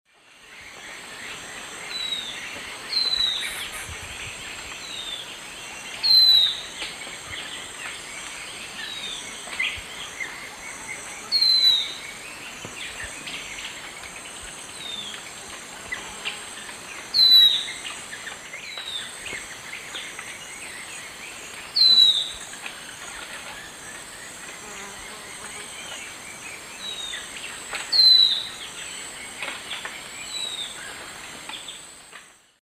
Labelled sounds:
White-plumed Antbird (Pithys albifrons)
- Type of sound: duet
- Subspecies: peruvianus
- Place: Sucumbíos: 'La Selva Jungle Lodge', n bank Río Napo, Ecuador
- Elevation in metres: 220
- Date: 1998-07-13